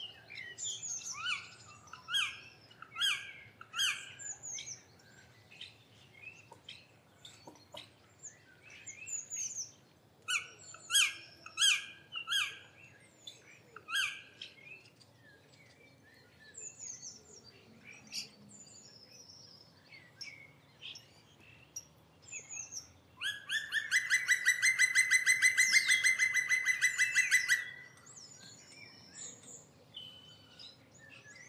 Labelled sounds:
Black Woodpecker (Dryocopus martius)
- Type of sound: call
- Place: Oder-Spree (near Storkow (Mark)), Brandenburg, Germany
- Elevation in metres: 40
- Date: 2021-03-09 06:44